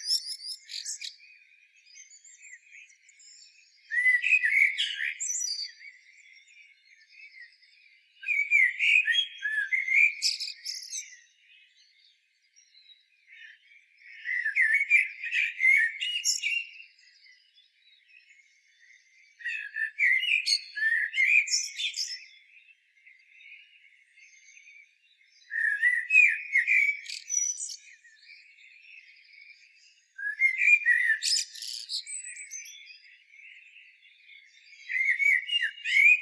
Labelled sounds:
Common Blackbird (Turdus merula)
- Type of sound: song